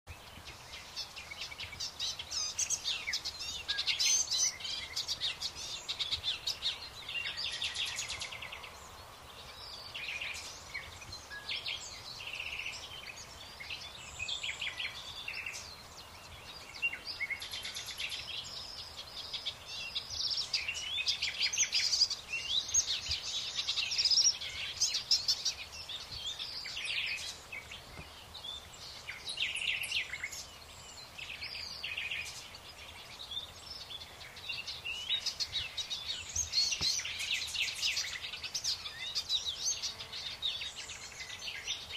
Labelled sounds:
Western Olivaceous Warbler (Iduna opaca)
- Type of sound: song
- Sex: male
- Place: corredor del guadaíra, sevilla, andalucía, Spain
- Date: 2015-05-17
- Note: Un cauce fluvial rodeado principalmente de tarays y restos de bosque de ribera. también hay en los alrededores eriales y tierras de cultivo intensivo